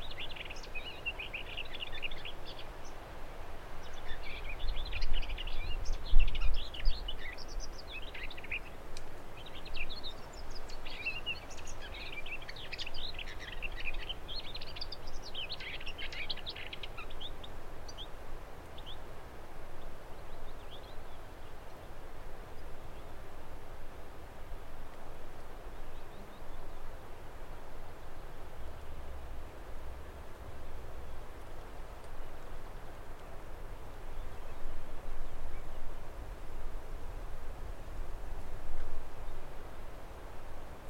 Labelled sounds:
Lesser Whitethroat (Curruca curruca)